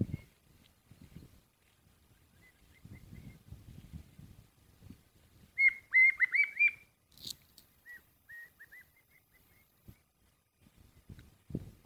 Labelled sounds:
Tawny Antpitta (Grallaria quitensis)
- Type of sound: song